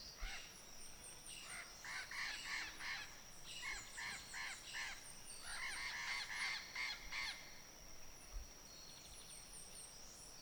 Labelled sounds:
Orange-winged Amazon (Amazona amazonica)